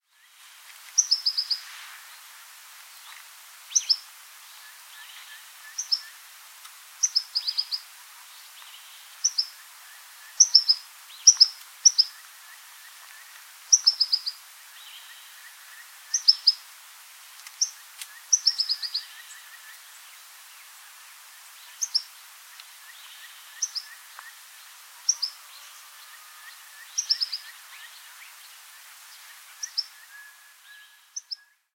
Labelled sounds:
Yellow-throated Woodland Warbler (Phylloscopus ruficapilla)
- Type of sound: call
- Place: Near Martindale, Eastern Cape, South Africa
- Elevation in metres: 240
- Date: 2020-08-01 10:20
- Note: Calling from steep hillside bush and forest